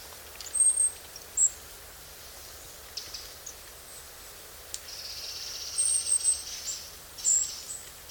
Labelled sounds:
Common Firecrest (Regulus ignicapilla)
- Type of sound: call
- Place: Schiermonnikoog, Schiermonnikoog, Friesland, Netherlands
- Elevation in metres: 0
- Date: 2020-11-08 13:30